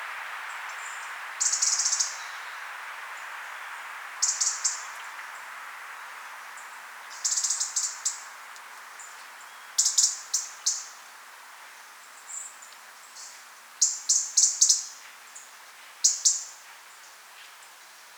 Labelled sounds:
European Robin (Erithacus rubecula)
- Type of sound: call
- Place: Lège-Cap-Ferret, Gironde, Nouvelle-Aquitaine, France
- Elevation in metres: 10
- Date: 2018-10-17 08:30